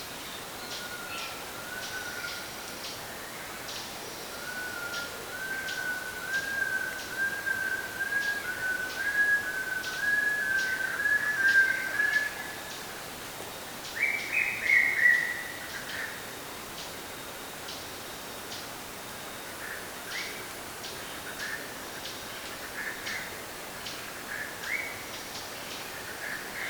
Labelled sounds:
Barred Long-tailed Cuckoo (Cercococcyx montanus)
- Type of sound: song
- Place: Suni camp, Chita Forest, southern Udzungwa Scarp, Tanzania
- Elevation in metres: 1502
- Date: 2019-07-14 18:43